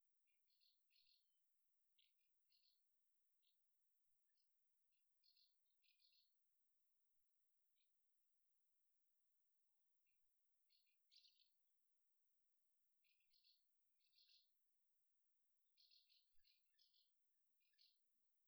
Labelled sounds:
Common House Martin (Delichon urbicum)
- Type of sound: call, flight call
- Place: Arrondissement de Die (near Menglon), Drôme, Auvergne-Rhône-Alpes, France
- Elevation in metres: 600
- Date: 2023-09-03 11:00